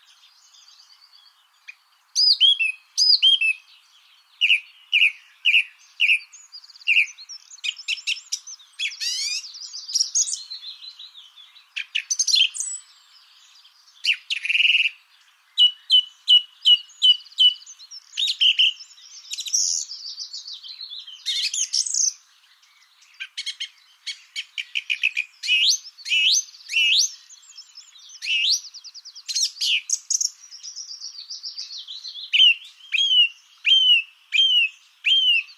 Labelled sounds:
Song Thrush (Turdus philomelos)
- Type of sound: song